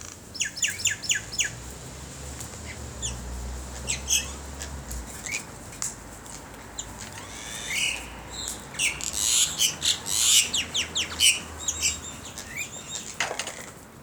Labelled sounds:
Common Myna (Acridotheres tristis)
- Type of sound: song